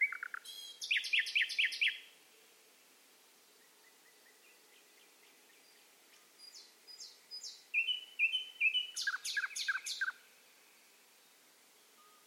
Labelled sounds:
Common Nightingale (Luscinia megarhynchos)
- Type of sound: song